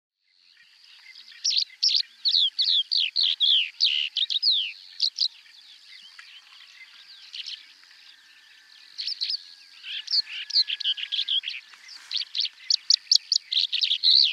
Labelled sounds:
Somali Short-toed Lark (Alaudala somalica)
- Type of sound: song
- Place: Liben plain, Ethiopia
- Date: 2015-12-13 8:00
- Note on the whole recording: During long display flight